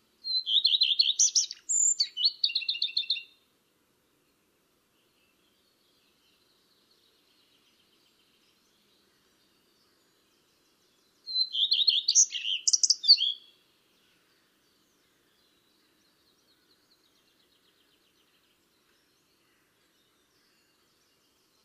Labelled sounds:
Common Redstart (Phoenicurus phoenicurus)
- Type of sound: song